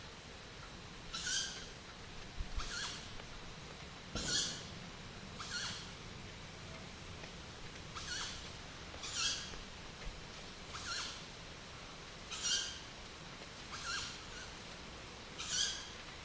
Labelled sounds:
Tawny Owl (Strix aluco)
- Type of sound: begging call
- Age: juvenile
- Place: Gmina Krośnice (near Żeleźniki), milicki, Lower Silesian Voivodeship, Poland
- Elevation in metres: 120
- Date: 2014-05-11 23:30